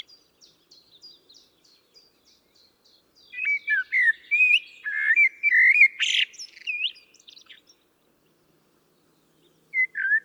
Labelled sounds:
Common Blackbird (Turdus merula)
- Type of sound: song